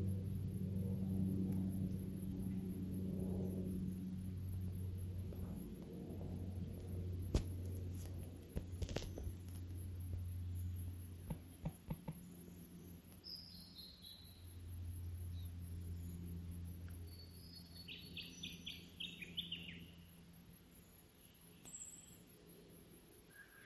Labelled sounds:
Yellow-faced Honeyeater (Caligavis chrysops)
- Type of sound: song